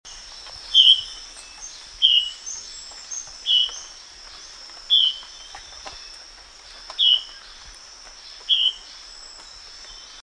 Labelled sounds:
White-breasted Wood Wren (Henicorhina leucosticta)
- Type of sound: song
- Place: Rancho Naturalista, Costa Rica
- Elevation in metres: 900
- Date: 2004-03-07